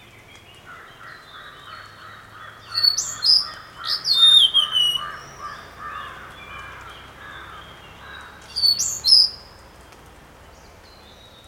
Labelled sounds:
Nilgiri Blue Robin (Sholicola major)
- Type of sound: song